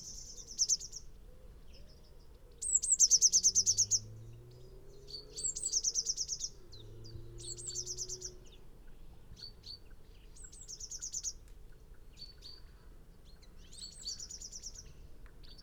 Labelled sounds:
Great Tit (Parus major)
- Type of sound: call
- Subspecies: newtoni
- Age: adult
- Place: Ryedale District (near West Lutton), North Yorkshire, England, United Kingdom
- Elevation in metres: 100
- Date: 2022-03-25 07:13